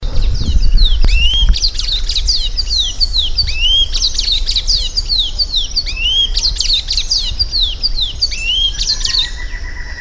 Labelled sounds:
Azure-shouldered Tanager (Thraupis cyanoptera)
- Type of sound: song
- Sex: male
- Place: Serra do Mar State Park. Picinguaba, Brazil
- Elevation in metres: 5
- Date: 1997-12-01 09:00